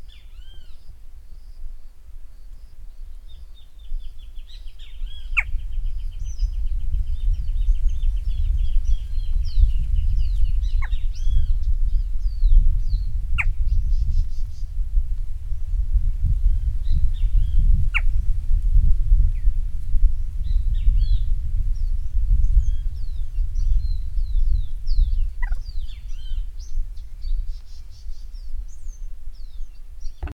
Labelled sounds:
Ash-throated Crake (Mustelirallus albicollis)
- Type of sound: alarm call